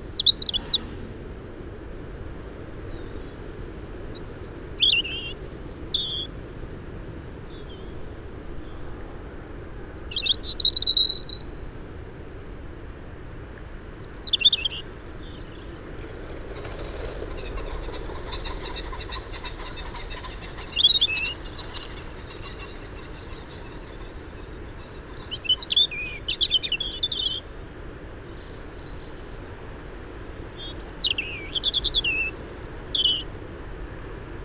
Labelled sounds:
European Robin (Erithacus rubecula)
- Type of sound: song